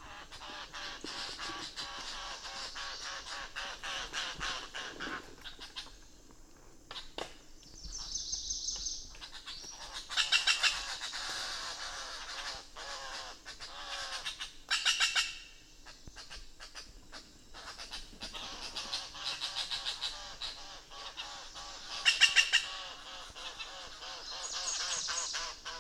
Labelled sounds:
Tufted Jay (Cyanocorax dickeyi)
- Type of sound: call